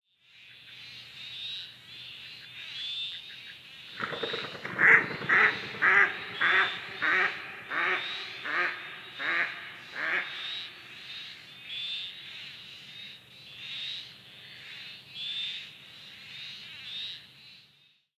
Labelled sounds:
Pacific Black Duck (Anas superciliosa)
- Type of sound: call
- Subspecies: superciliosa
- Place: Gilgai Wetland, Pilliga, New South Wales, Australia
- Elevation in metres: 220
- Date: 2020-06-27 19:30
- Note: Typical calls when flushed